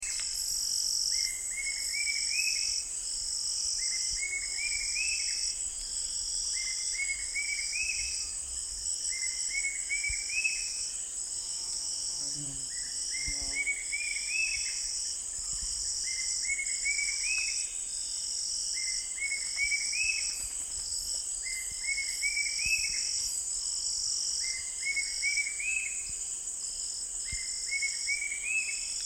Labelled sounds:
Bright-rumped Attila (Attila spadiceus)
- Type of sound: song
- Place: San Lorenzo (pipeline track), Loreto, Peru
- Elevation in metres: 150
- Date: 2013-06-10
- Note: Same bird as XC195165